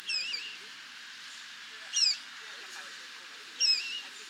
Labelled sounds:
Common Gallinule (Gallinula galeata)
- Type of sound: begging call
- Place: Coyoacán (near Ciudad de México), Ciudad de México, Mexico
- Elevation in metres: 2200
- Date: 2021-06-13 09:00